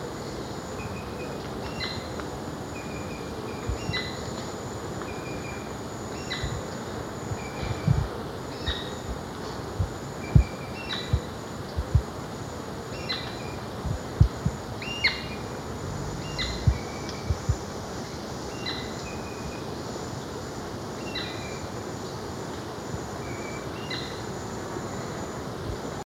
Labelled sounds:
Amazonian Royal Flycatcher (Onychorhynchus coronatus)
- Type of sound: duet